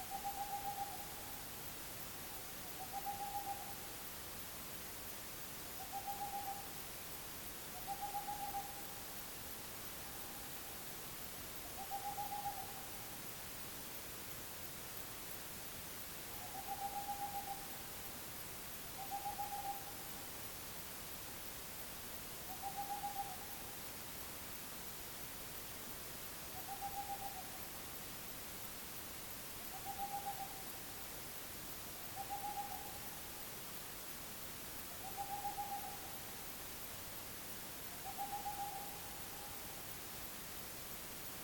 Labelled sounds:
Boreal Owl (Aegolius funereus)